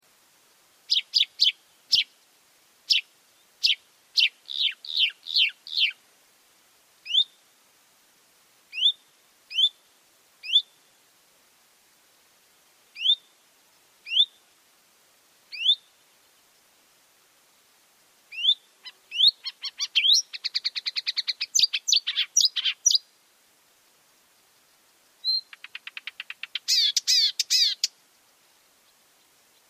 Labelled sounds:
Marsh Warbler (Acrocephalus palustris)
- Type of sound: song
- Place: Hella, Radoey, Hordaland, Norway
- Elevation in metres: 20
- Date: 2011-06-10 01:15